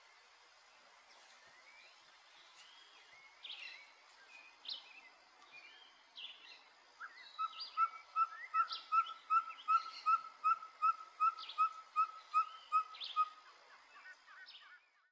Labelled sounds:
Ferruginous Pygmy Owl (Glaucidium brasilianum)
- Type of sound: song